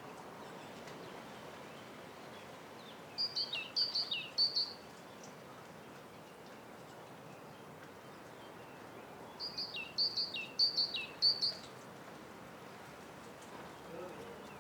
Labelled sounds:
Great Tit (Parus major)
- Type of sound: song